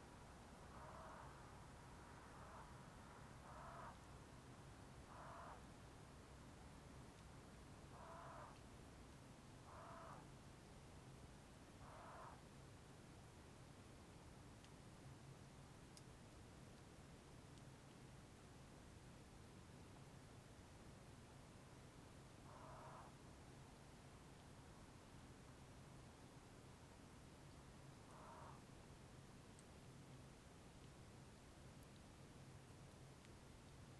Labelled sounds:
Grey Heron (Ardea cinerea)
- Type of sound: nocturnal flight call